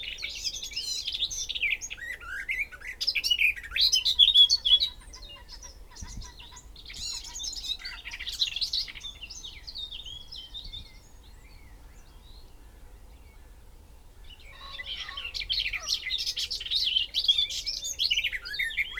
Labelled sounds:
Garden Warbler (Sylvia borin)
- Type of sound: song